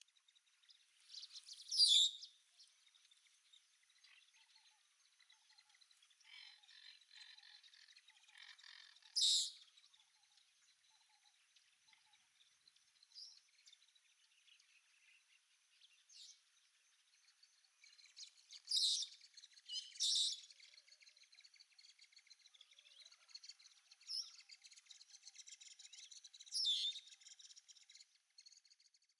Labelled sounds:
Senegal Parrot (Poicephalus senegalus)
- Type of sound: call
- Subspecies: senegalus
- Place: Simal, Fatick, Senegal
- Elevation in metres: 10
- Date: 2017-01-03 07:30